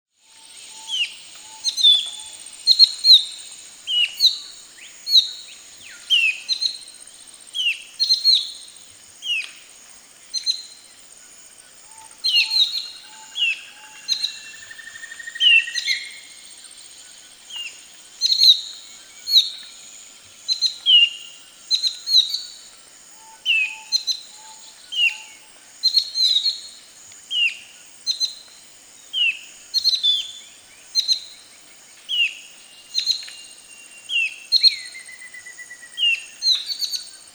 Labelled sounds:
Red-billed Pied Tanager (Lamprospiza melanoleuca)
- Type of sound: song
- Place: Cristalino Jungle Lodge, MT, Brazil
- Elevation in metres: 200
- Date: 2011-08-19 17:45
- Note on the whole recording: In response to playback. Singing from canopy, several individuals